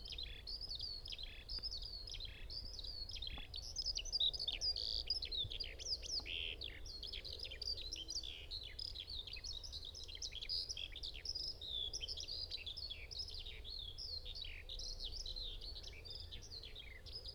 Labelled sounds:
Eurasian Skylark (Alauda arvensis)
- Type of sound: song